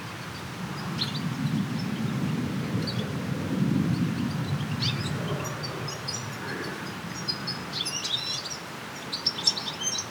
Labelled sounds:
European Goldfinch (Carduelis carduelis)